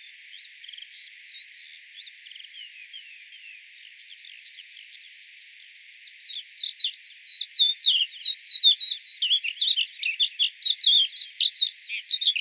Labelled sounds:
Crested Lark (Galerida cristata)
- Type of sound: song